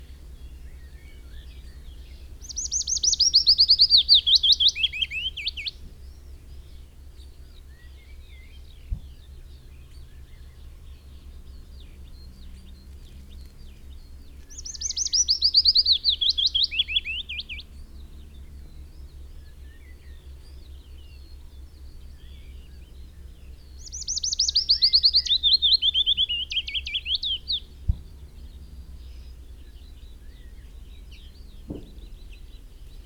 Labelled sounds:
Willow Warbler (Phylloscopus trochilus)
- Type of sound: song
- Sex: male
- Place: Ryedale District (near Helperthorpe), North Yorkshire, England, United Kingdom
- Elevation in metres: 80
- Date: 2012-06-05 08:31